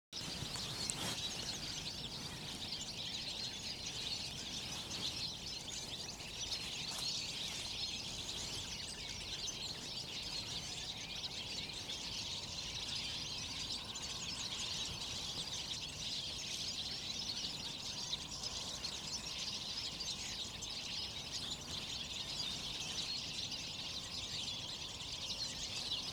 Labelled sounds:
European Goldfinch (Carduelis carduelis)
- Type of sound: call
- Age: adult
- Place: Bratislava, Bratislava IV, Bratislava Region, Slovakia
- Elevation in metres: 140
- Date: 2022-02-09 11:00
- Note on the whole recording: Normalized, high-passed, a flock on a tree top, some 15 birds